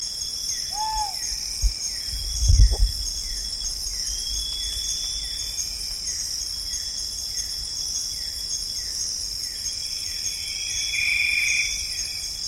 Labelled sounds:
Reddish Scops Owl (Otus rufescens)
- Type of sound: song
- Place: Sumatra, Way Kambas, Indonesia
- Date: 2002-04-27